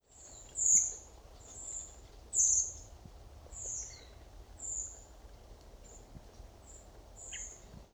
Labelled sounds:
Redwing (Turdus iliacus)
- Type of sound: flight call
- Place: Holmögadd, Västerbottens län, Sweden
- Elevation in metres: 0
- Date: 2019-10-11 08:00